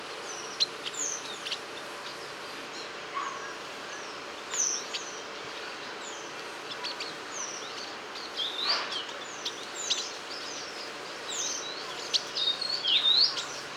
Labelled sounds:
Taiwan Yuhina (Yuhina brunneiceps)
- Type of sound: call, song
- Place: Wuling, Taiwan
- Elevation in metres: 1700
- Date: 2020-01-21 10:00